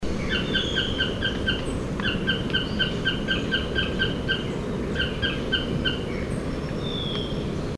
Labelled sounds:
El Oro Tapaculo (Scytalopus robbinsi)
- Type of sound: song
- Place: El Oro: Reserva Buenaventura 9 km WNW Piñas, Ecuador
- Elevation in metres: 900
- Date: 1991-04-16 08:00
- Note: Original tape XXVIIA 60-62